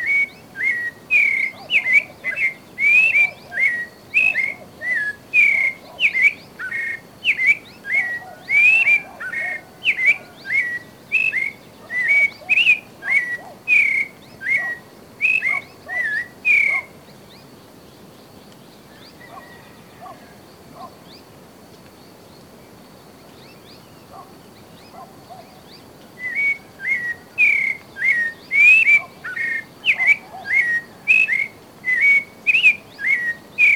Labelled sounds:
Ecuadorian Thrush (Turdus maculirostris)
- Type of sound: song